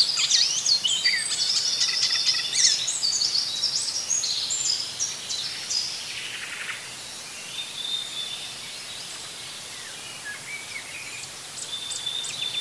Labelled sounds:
Icterine Warbler (Hippolais icterina)